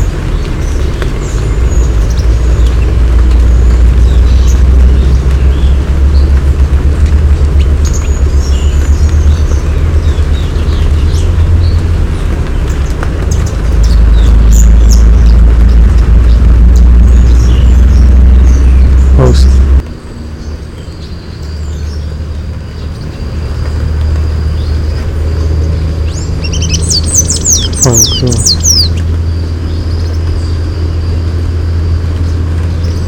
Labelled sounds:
Scaly-breasted Hummingbird (Phaeochroa cuvierii)
- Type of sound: song